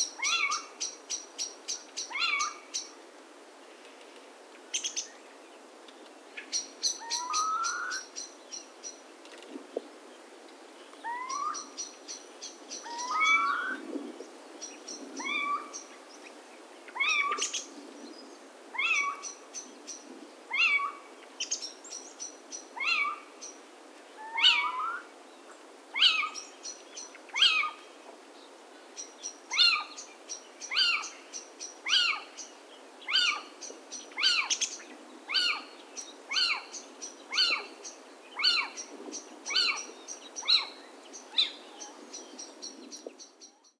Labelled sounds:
Little Owl (Athene noctua)
- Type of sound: call